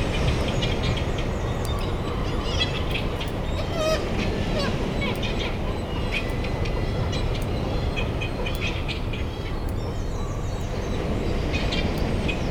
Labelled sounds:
Black-legged Kittiwake (Rissa tridactyla)